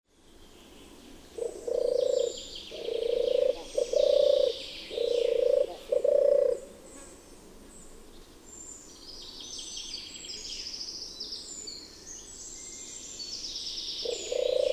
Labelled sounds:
European Turtle Dove (Streptopelia turtur)
- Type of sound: song
- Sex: male
- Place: Gmina Ełk (near Ełk), ełcki, warmińsko-mazurskie, Poland
- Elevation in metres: 130
- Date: 2016-06-25 06:00